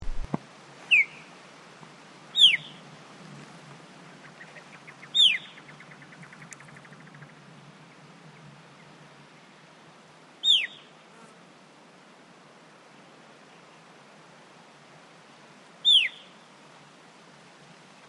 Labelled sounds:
Chopi Blackbird (Gnorimopsar chopi)
- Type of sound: call
- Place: Pantanal Wildlife Center, MT, Brazil
- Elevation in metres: 110
- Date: 2011-08-31 11:10
- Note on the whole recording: Sweet whistles. Wind noise filtered below 100 Hz. Habitat is tropical deciduous woodland in dry season